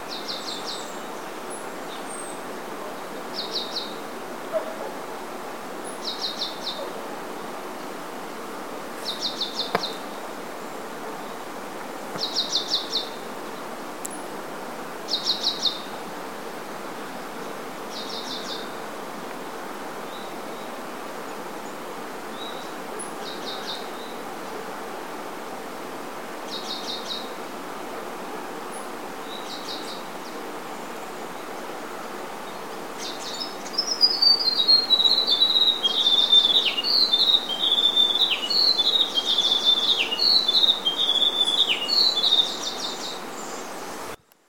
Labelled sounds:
Grey Gerygone (Gerygone igata)
- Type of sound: song